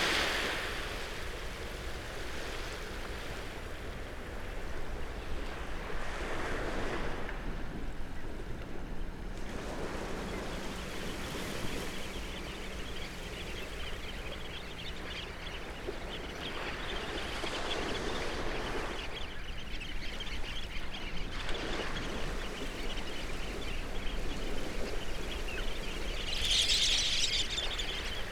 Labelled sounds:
Sanderling (Calidris alba)
- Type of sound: call